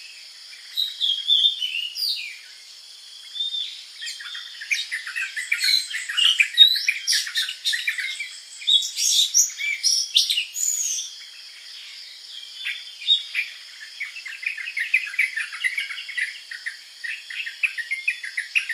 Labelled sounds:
Yellow-vented Bulbul (Pycnonotus goiavier)
- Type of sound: song